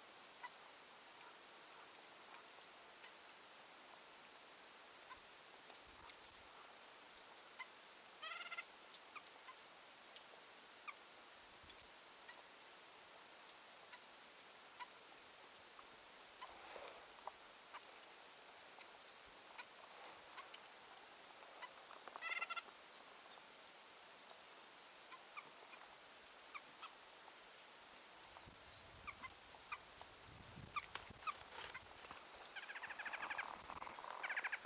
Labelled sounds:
White-breasted Nuthatch (Sitta carolinensis)